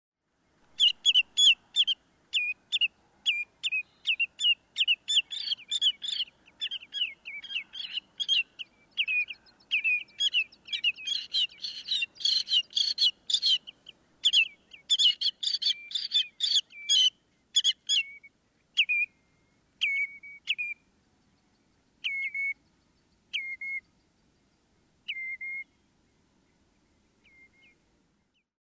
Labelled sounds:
Common Redshank (Tringa totanus)
- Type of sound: alarm call, call, flight call
- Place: Saeftinghe, Zeeland, Netherlands
- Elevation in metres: 0
- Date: 2021-06-16 06:30